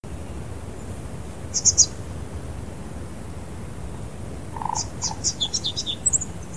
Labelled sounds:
Southern Double-collared Sunbird (Cinnyris chalybeus)
- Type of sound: call
- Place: DeMorgenzon Wine Farm, Stellenbosch, Cape Winelands, Western Cape, South Africa
- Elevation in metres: 300
- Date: 2016-02-27 08:00
- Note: This call was recorded in the natural vegetation patch on a Stellenbosch Wine farm